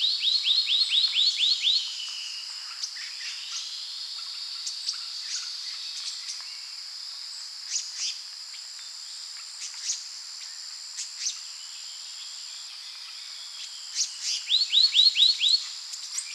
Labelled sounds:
Black-naped Monarch (Hypothymis azurea)